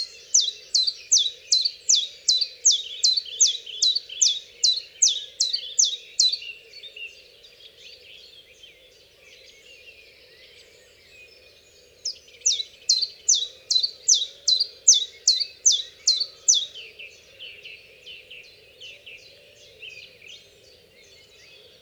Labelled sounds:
Common Chiffchaff (Phylloscopus collybita)
- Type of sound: song